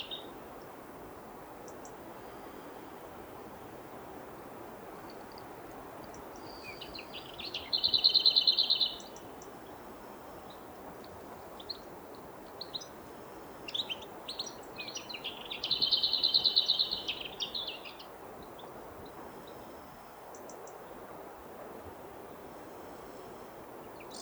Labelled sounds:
Lesser Whitethroat (Curruca curruca)
- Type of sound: song